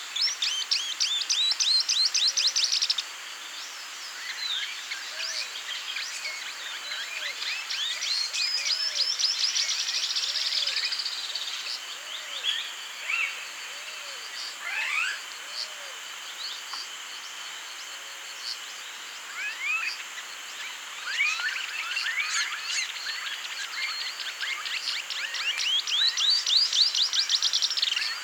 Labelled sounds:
Pale-headed Jacamar (Brachygalba goeringi)
- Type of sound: song